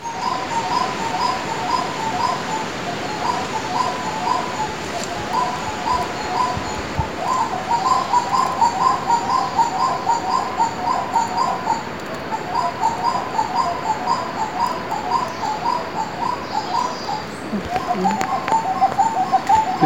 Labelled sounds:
Black-eared Wood Quail (Odontophorus melanotis)
- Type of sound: song
- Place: Bijagua, Provincia de Alajuela, Costa Rica
- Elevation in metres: 900
- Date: 2017-03-19 07:00